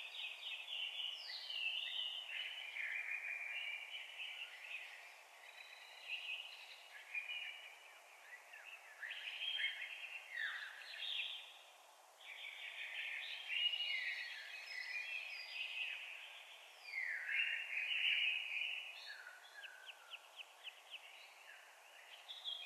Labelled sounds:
Chinese Blackbird (Turdus mandarinus)